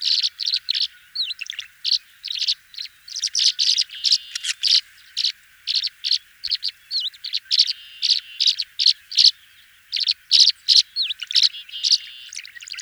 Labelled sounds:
Tree Swallow (Tachycineta bicolor)
- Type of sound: song